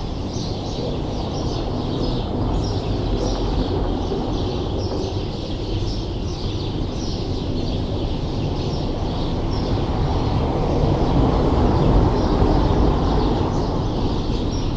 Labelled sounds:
House Sparrow (Passer domesticus)
- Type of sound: song